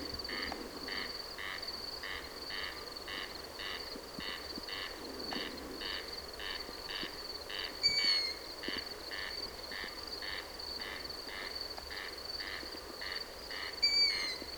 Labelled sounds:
Corn Crake (Crex crex)
- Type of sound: song